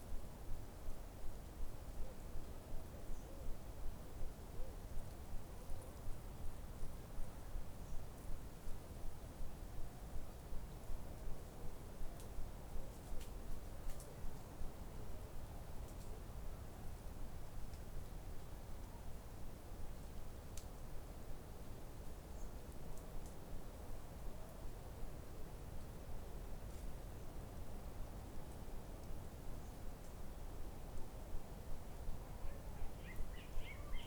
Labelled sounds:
Chatham Snipe (Coenocorypha pusilla)